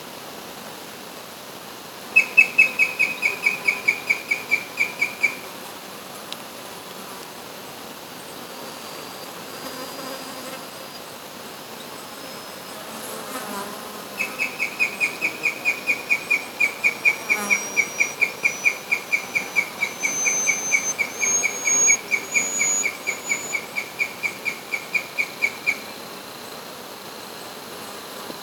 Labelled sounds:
Grey-headed Woodpecker (Picus canus)
- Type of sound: song
- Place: Mount Sylvia, Taiwan
- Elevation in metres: 3100
- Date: 2021-05-25 07:30